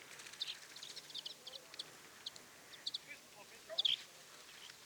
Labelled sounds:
Alpine Accentor (Prunella collaris)
- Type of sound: call, flight call
- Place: Arrondissement de Carpentras (near Bédoin), Vaucluse, Provence-Alpes-Côte d'Azur, France
- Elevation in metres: 1800
- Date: 2021-11-20 09:00